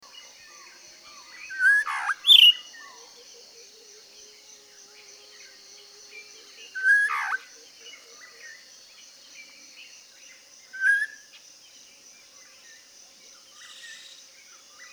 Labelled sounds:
Collared Palm Thrush (Cichladusa arquata)
- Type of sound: song
- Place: Liwonde Safari Camp, Machinga, Southern Region, Malawi
- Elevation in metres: 480
- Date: 2015-12-06 05:35